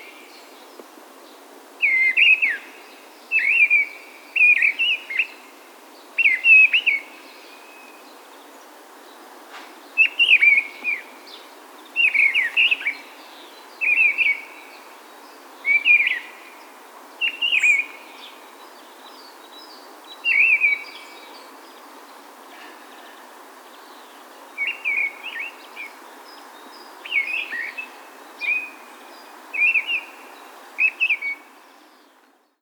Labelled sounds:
Mistle Thrush (Turdus viscivorus)
- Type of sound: song